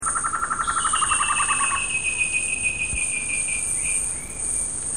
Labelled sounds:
Elegant Woodcreeper (Xiphorhynchus elegans)
- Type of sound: call, song
- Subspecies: elegans
- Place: Flor d'Oro, Noel Kempff Mercado NP, Santa Cruz, Bolivia
- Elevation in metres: 200
- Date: 1993-04-07 15:30
- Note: Insect noise